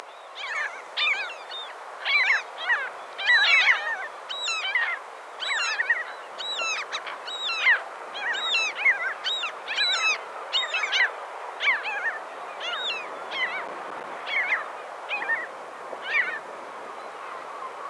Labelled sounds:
Parasitic Jaeger (Stercorarius parasiticus)
- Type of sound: alarm call
- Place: Gamvik, Finnmark, Norway
- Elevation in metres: 40
- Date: 2014-08-20 17:30